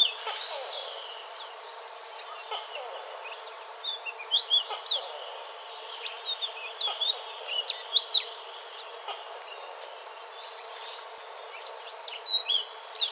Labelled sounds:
Ashy-bellied White-eye (Zosterops citrinella)
- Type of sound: song